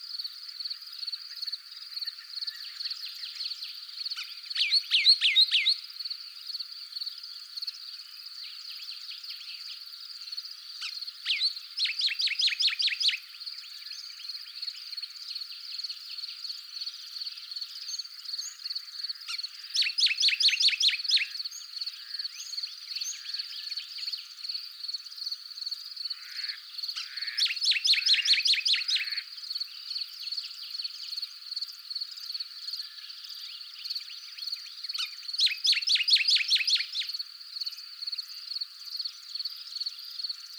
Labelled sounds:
Canyon Towhee (Melozone fusca)
- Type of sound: song